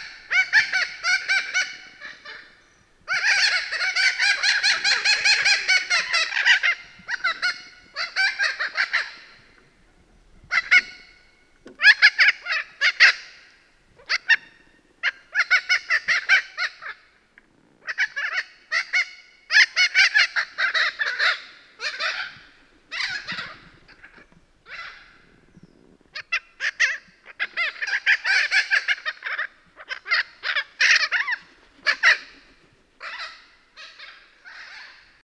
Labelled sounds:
Thick-billed Parrot (Rhynchopsitta pachyrhyncha)
- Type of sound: call